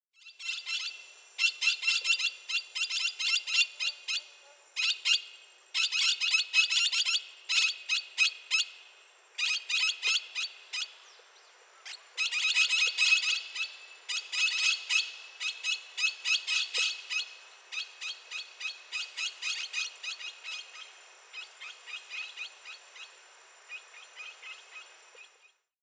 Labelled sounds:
Dusky Parrot (Pionus fuscus)
- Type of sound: flight call
- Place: Montagne des chevaux - Roura, French Guiana
- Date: 2010-06-13 08:04